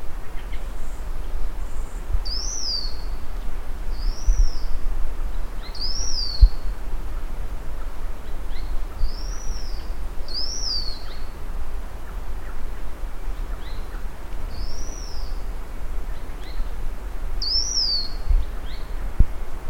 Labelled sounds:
Slaty-backed Chat-Tyrant (Ochthoeca cinnamomeiventris)
- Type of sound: call?